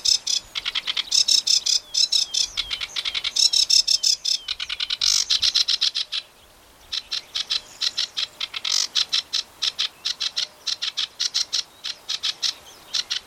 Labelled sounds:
Sedge Warbler (Acrocephalus schoenobaenus)
- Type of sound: song